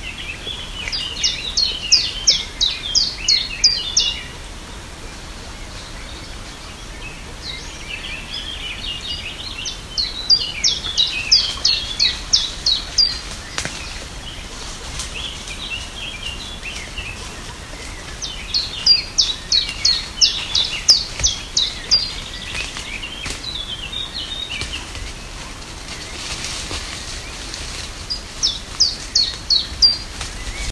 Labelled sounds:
Common Chiffchaff (Phylloscopus collybita)
- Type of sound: song